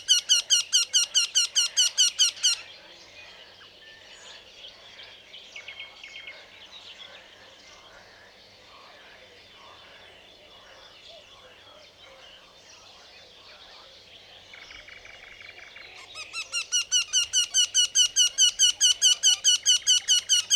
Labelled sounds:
Eurasian Wryneck (Jynx torquilla)
- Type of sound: song